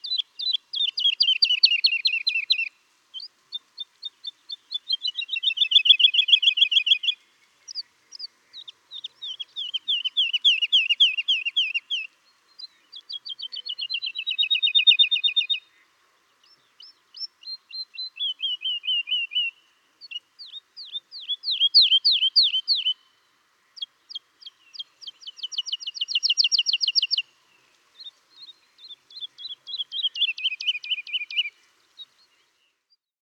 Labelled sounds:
Woodlark (Lullula arborea)